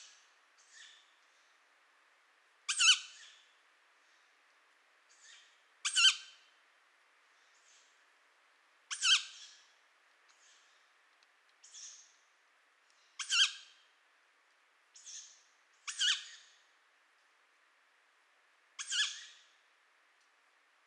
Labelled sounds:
Tawny Owl (Strix aluco)
- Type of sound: begging call